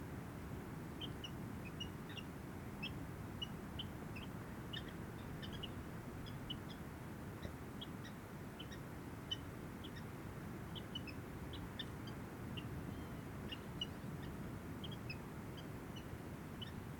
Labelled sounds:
Water Rail (Rallus aquaticus)
- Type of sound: call, song
- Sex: male, uncertain
- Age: adult
- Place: Arrondissement de Quimper (near Tréguennec), Finistere, Brittany, France
- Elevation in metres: 10
- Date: 2022-04-14 20:44